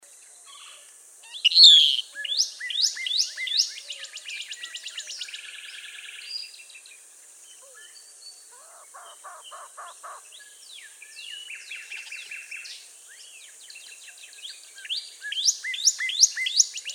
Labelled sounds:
Thick-billed Kingbird (Tyrannus crassirostris)
- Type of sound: call
- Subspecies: pompalis
- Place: Arroyo Uvalama, Álamos, Sonora, Mexico
- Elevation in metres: 400
- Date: 2018-07-19 08:01